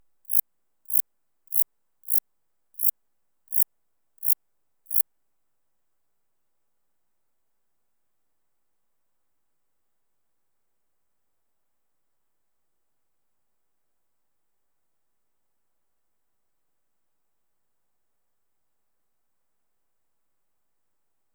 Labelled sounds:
Basque Bush-cricket (Zeuneriana abbreviata)
- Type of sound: calling song
- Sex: male
- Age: adult
- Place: (Pyrénées Atlantiques) Buzy, Tourbiere d’ Ourte et Serruse, 8-VIII-2020 – loc 1, France
- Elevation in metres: 368
- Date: 2020-08-09 00:56
- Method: studio recording